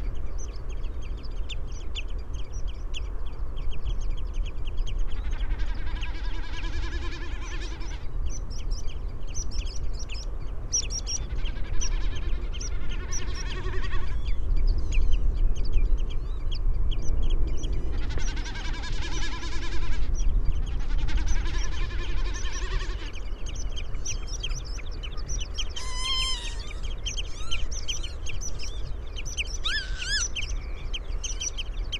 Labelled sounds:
Common Snipe (Gallinago gallinago)
- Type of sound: song